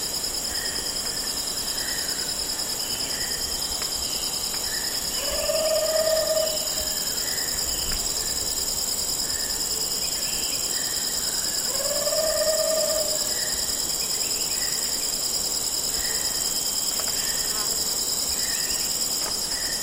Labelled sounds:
Golden-whiskered Barbet (Psilopogon chrysopogon)
- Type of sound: call